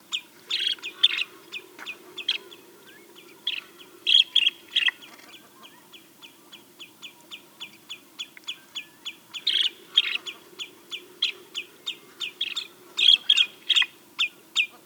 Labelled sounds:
Curlew Sandpiper (Calidris ferruginea)
- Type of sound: flight call
- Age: adult
- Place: Vannareid, Karlsøy, Troms og Finnmark, Norway
- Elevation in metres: 0
- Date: 2020-07-11 06:00
- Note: Telinga stereo, MixPre3 II Bird feeding with Limosa lapponica, adult plumage